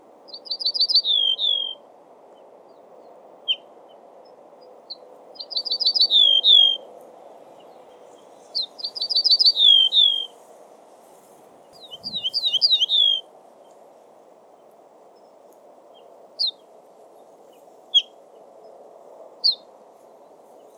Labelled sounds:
Ortolan Bunting (Emberiza hortulana)
- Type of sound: call, song
- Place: Hörnefors, Umeå, Västerbottens län, Sweden
- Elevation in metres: 10
- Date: 2016-05-16 08:30